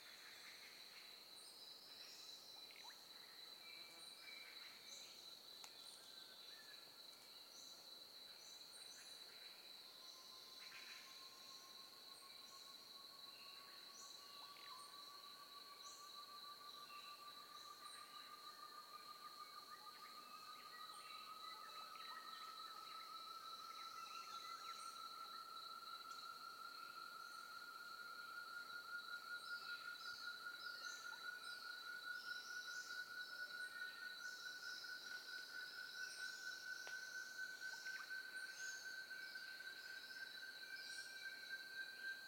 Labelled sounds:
Schwartz's Antthrush (Chamaeza turdina)